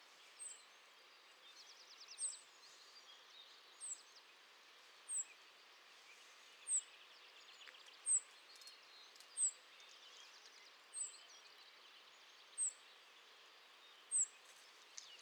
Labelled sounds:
Rock Bunting (Emberiza cia)
- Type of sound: call
- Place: Le Reposoir, Haute-Savoie, Auvergne-Rhône-Alpes, France
- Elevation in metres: 1400
- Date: 2020-06-15 07:30